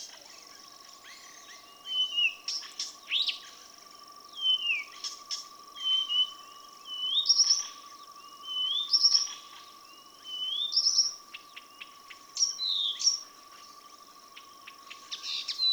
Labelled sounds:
Blyth's Reed Warbler (Acrocephalus dumetorum)